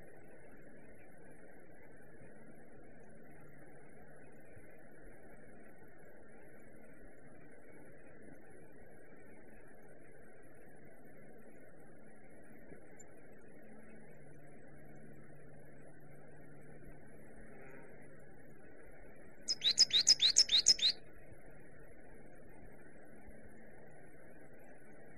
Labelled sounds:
Coal Tit (Periparus ater)
- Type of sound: song